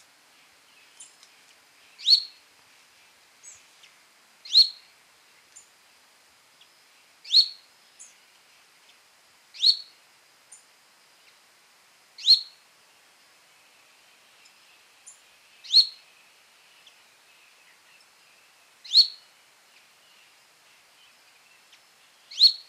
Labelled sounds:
Yellow-olive Flatbill (Tolmomyias sulphurescens)
- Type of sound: call